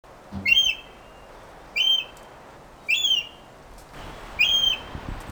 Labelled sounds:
Siberian Crane (Leucogeranus leucogeranus)
- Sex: female
- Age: juvenile
- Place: Brykin Bor, Spasskiy rayon, Ryazanskaya oblast', Russian Federation
- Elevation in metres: 100
- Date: 2012-10-29 11:00
- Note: Recording contain 4 chirp calls of 164-days-old human-raised Siberian crane chick (female)